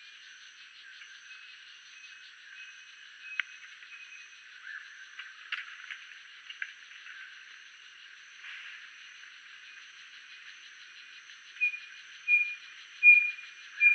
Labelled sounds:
Stripe-breasted Wren (Cantorchilus thoracicus)
- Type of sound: call